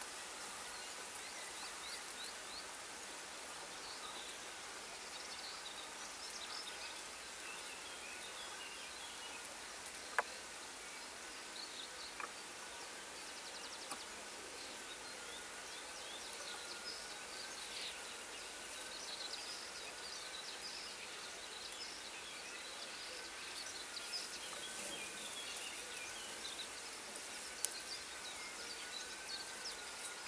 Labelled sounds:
Savi's Warbler (Locustella luscinioides)